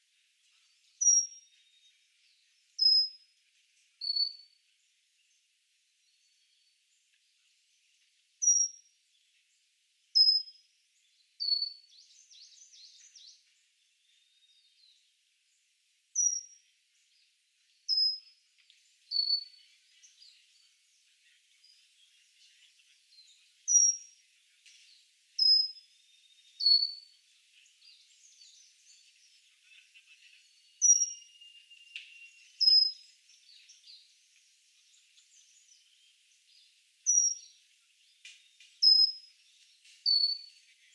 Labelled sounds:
Pygmy Cupwing (Pnoepyga pusilla)
- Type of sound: song
- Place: Doi Inthanon National Park, Chiang Mai, Thailand
- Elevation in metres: 1600
- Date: 2015-02-21 16:00